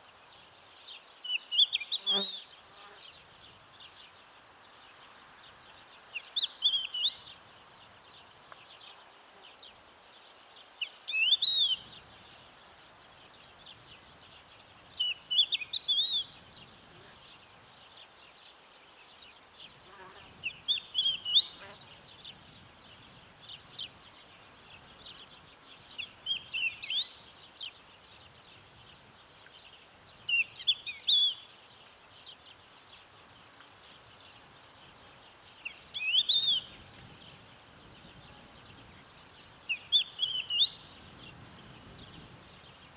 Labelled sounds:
Thekla's Lark (Galerida theklae)
- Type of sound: call